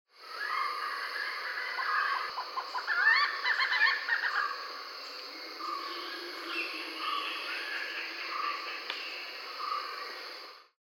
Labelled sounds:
Malabar Grey Hornbill (Ocyceros griseus)
- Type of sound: call
- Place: Periyar Tiger Reserve--Thekkady, Idukki County, Kerala, India
- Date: 2017-04-13 8:00